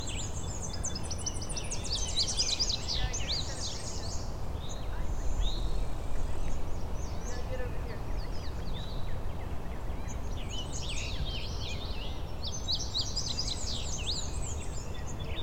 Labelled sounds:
Tennessee Warbler (Leiothlypis peregrina)
- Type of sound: song
- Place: Rockefeller State Park Preserve, Sleepy Hollow, New York, United States
- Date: 2018-05-18 07:30
- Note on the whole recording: Migrants. Continuous singing for approx. 15 minutes. Male heard; female seen in same area